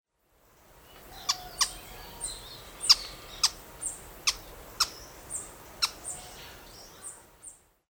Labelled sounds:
Slaty Spinetail (Synallaxis brachyura)
- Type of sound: call
- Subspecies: chapmani
- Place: Esmeraldas: Playa de Oro, village and vicinity, Río Santiago, Ecuador
- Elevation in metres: 60
- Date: 1996-10-13